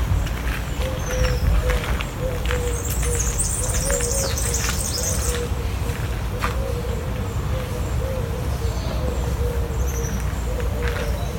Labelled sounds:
European Serin (Serinus serinus)
- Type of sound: call